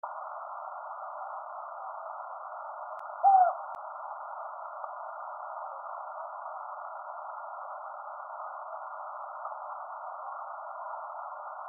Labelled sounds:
Collared Scops Owl (Otus lettia)
- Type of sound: call
- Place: Tambon Saphli, Amphoe Pathio, Chang Wat Chumphon, Thailand
- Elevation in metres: 10
- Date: 2016-10-04 02:30